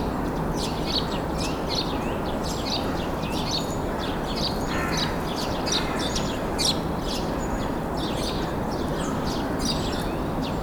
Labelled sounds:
Eurasian Tree Sparrow (Passer montanus)